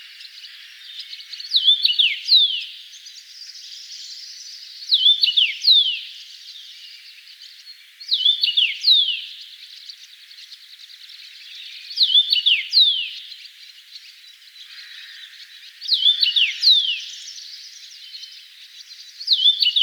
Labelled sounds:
Common Rosefinch (Carpodacus erythrinus)
- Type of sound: song